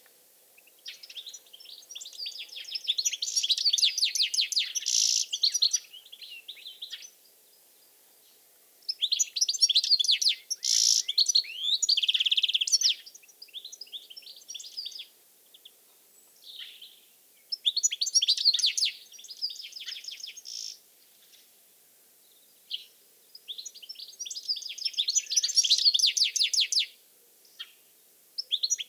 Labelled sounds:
European Goldfinch (Carduelis carduelis)
- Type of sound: song